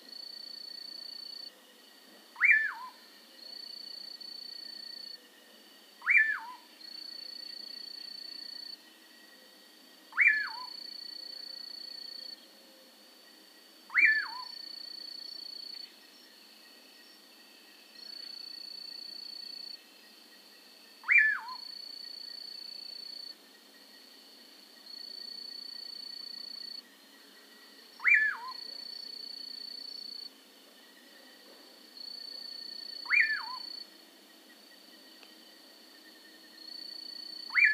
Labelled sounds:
Pauraque (Nyctidromus albicollis)
- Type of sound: song